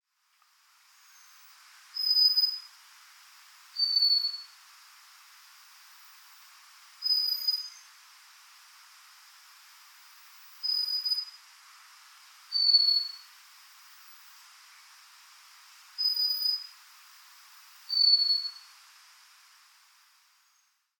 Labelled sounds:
Pygmy Cupwing (Pnoepyga pusilla)
- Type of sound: song
- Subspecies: harterti
- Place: Gohtong Jaya, Pahang, Malaysia
- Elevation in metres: 950
- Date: 2023-08-17 11:00